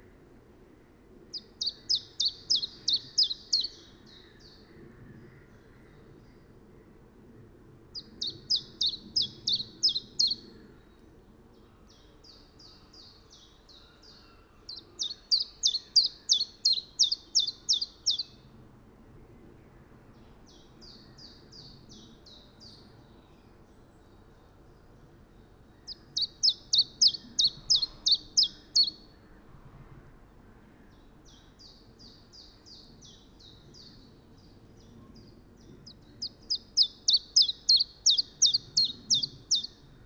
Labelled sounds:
Common Chiffchaff (Phylloscopus collybita)
- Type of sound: song
- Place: Suedsee, Laupheim, Biberach, Tübingen, Baden-Württemberg, Germany
- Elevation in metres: 500
- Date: 2023-04-14 11:30